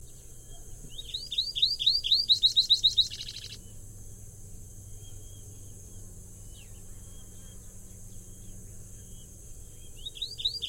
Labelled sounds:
Morelet's Seedeater (Sporophila morelleti)
- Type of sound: song
- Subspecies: morelleti
- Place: Ixhuatlan del Sureste, Veracruz, Mexico
- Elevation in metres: 30
- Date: 2015-08-01 09:00